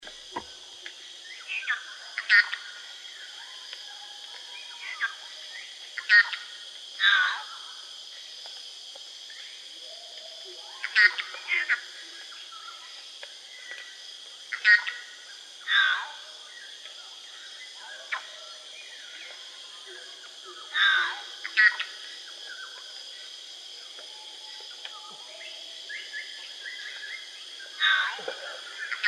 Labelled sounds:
Yellow-faced Myna (Mino dumontii)
- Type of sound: call, song
- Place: Ok Ma road, Tabubil, Western Province, Papua New Guinea
- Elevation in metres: 750
- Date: 2007-06-25 06:44